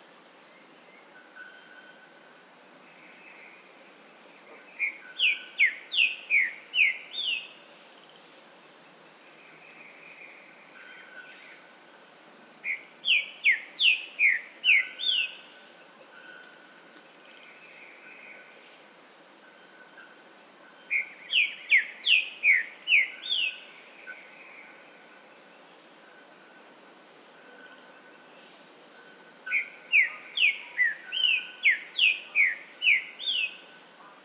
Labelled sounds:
Green-winged Saltator (Saltator similis)
- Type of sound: song